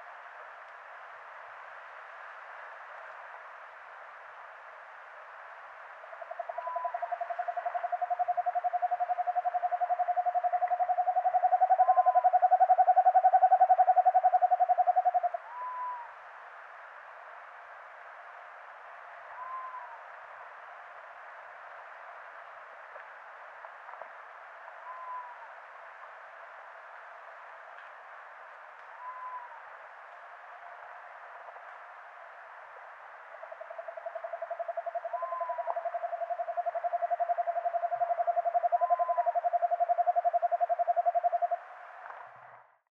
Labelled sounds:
Yungas Screech Owl (Megascops hoyi)